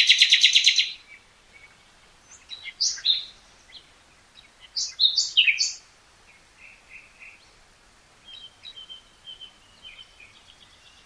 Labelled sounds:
Common Nightingale (Luscinia megarhynchos)
- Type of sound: song